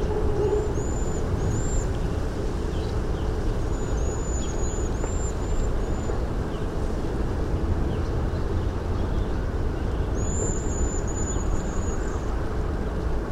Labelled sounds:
Cedar Waxwing (Bombycilla cedrorum)
- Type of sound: call